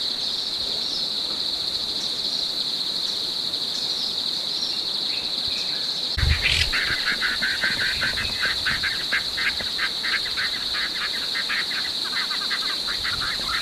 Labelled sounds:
Tanzanian Illadopsis (Illadopsis distans)